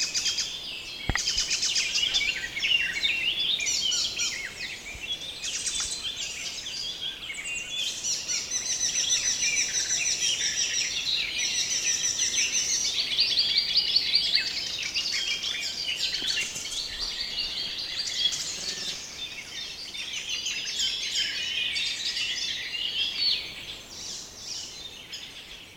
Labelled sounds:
Icterine Warbler (Hippolais icterina)
- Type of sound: song